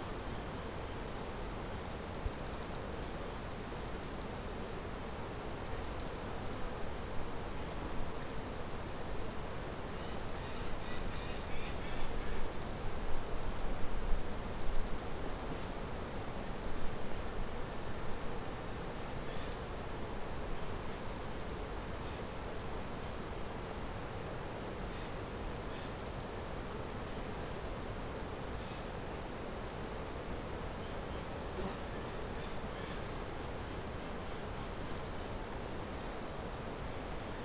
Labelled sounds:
European Robin (Erithacus rubecula)
- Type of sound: call